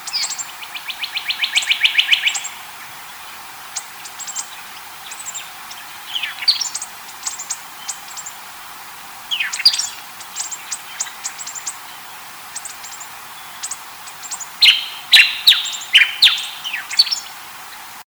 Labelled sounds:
Buff-rumped Thornbill (Acanthiza reguloides)
- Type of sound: song